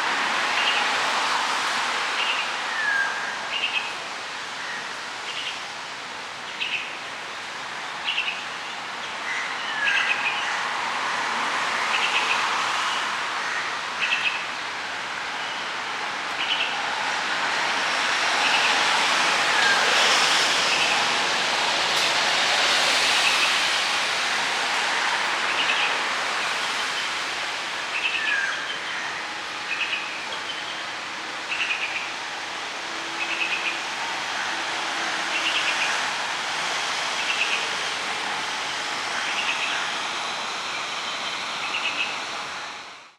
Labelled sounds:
Yellow-vented Bulbul (Pycnonotus goiavier)
- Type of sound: call